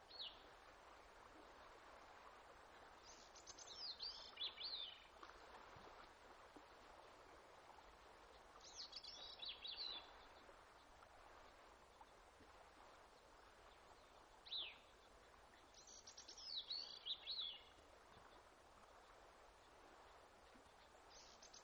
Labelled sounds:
Grey-cheeked Thrush (Catharus minimus)
- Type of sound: song